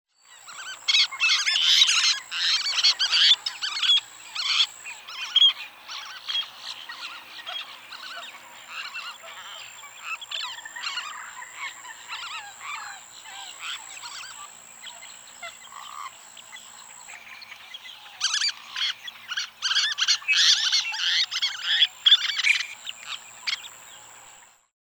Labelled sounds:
Least Tern (Sternula antillarum)
- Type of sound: flight call
- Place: Viera Wetlands, Florida, United States
- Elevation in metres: 10
- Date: 2014-04-25 10:47
- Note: a few birds flying over freshwater marsh